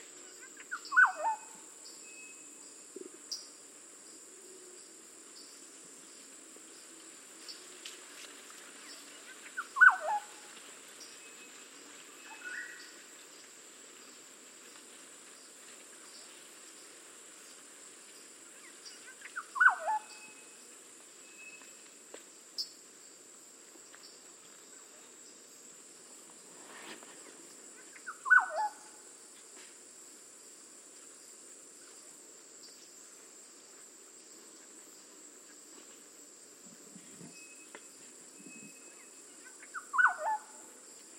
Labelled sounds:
Dusky-brown Oriole (Oriolus phaeochromus)
- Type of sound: song
- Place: Foli, Halmahera, Indonesia
- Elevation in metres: 120
- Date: 2017-07-07 15:00